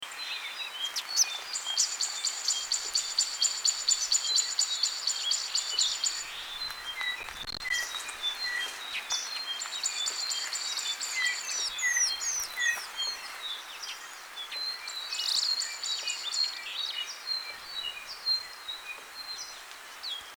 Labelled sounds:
Whyte's Double-collared Sunbird (Cinnyris whytei)
- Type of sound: call
- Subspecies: whytei
- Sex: male
- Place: Camp-ranger post near border, Nyika NP, Zambia
- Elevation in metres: 2200
- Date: 2015-12-02 06:45